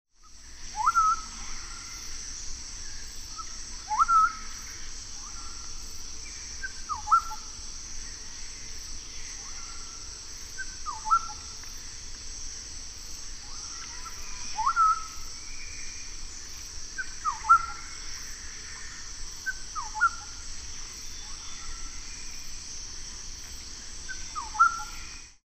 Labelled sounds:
Black-winged Oriole (Oriolus nigripennis)
- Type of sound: song
- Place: Bobiri Butterfly Reserve, Ghana
- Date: 2022-03-20 07:00